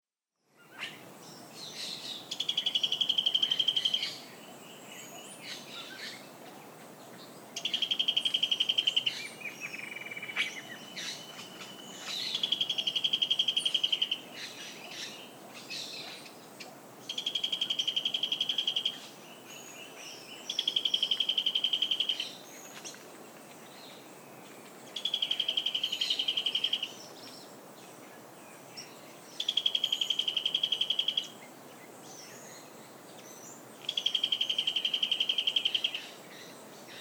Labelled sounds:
Trilling Gnatwren (Ramphocaenus melanurus)
- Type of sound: song
- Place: Ubatuba, SP. Folha Seca, Brazil
- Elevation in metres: 10
- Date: 2010-12-28 10:00